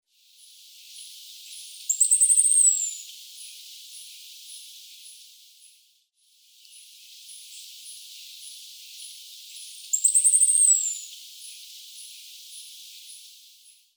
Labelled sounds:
Green-and-black Fruiteater (Pipreola riefferii)
- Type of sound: song
- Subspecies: confusa
- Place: Napo: 'Cabañas San Isidro', 1-2 km SW Cosanga, Ecuador
- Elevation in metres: 2000